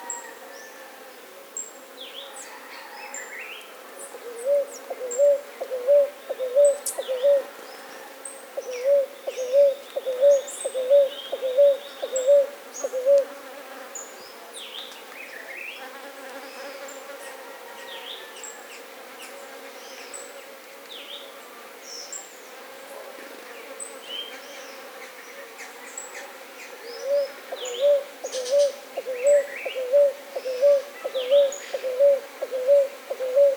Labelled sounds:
Ruddy Ground Dove (Columbina talpacoti)
- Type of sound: song